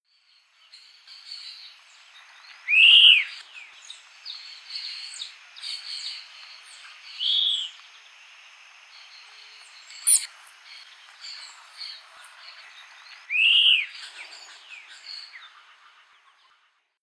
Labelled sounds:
Yellow-bellied Elaenia (Elaenia flavogaster)
- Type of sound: call
- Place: Victoria, Caldas, Colombia
- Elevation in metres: 850
- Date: 2022-07-03 06:28